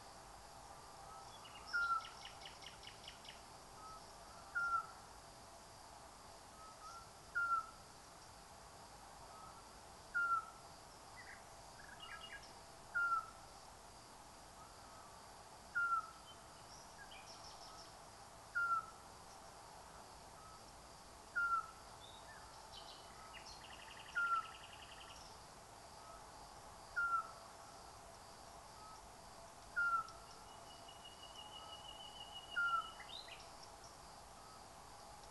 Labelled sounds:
Eurasian Scops Owl (Otus scops)
- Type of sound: song